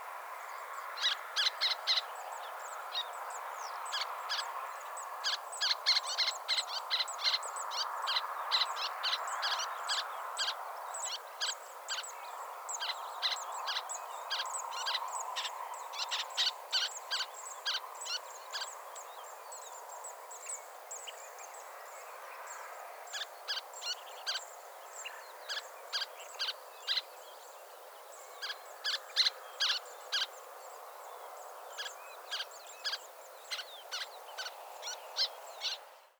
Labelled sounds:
Little Tern (Sternula albifrons)
- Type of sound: call
- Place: Canal de l'étang de Campignol (near Gruissan), Aude, Occitanie, France
- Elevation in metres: 0
- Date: 2023-05-25 19:00